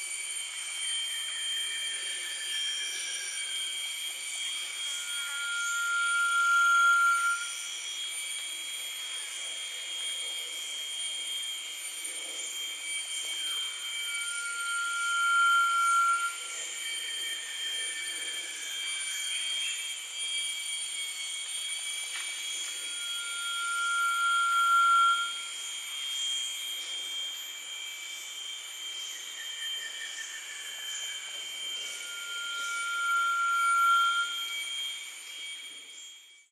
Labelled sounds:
Rail-babbler (Eupetes macrocerus)